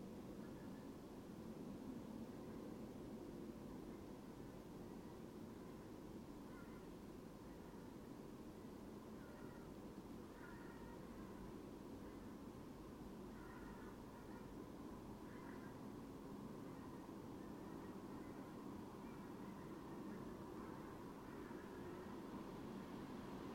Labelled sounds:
Pink-footed Goose (Anser brachyrhynchus)
- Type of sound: nocturnal flight call